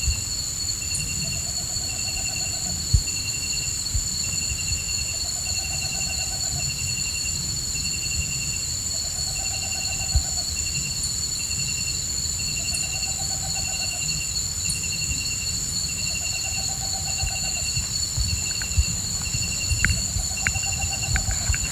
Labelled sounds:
Tropical Screech Owl (Megascops choliba)
- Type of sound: song